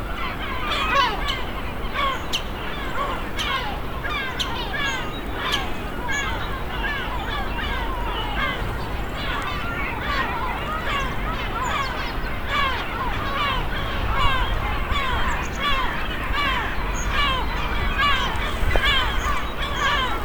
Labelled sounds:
Yellow-legged Gull (Larus michahellis)
- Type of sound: flight call